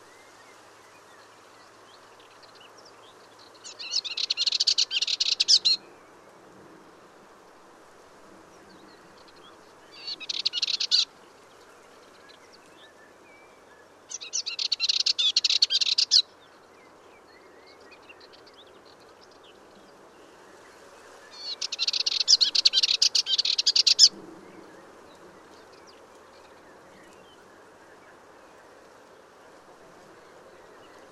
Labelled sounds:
Sardinian Warbler (Curruca melanocephala)
- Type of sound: song